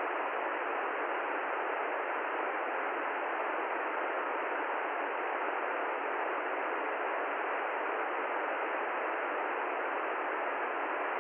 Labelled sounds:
African Wood Owl (Strix woodfordii)
- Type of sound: call